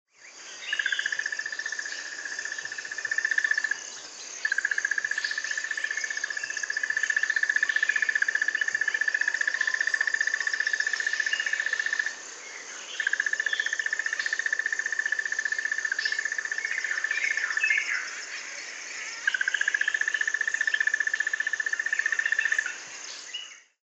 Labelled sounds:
Crested Barbet (Trachyphonus vaillantii)
- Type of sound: song
- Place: Shakawe River Lodge area, Botswana
- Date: 2016-11-20 18:00